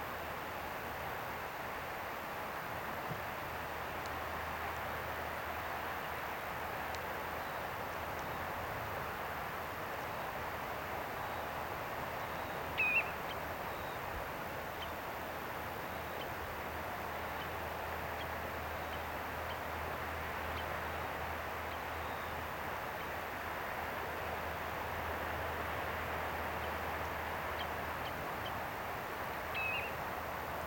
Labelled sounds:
Common Ringed Plover (Charadrius hiaticula)